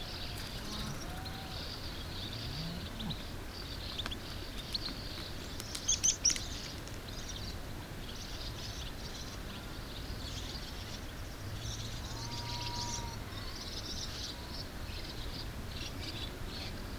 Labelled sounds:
Sand Martin (Riparia riparia)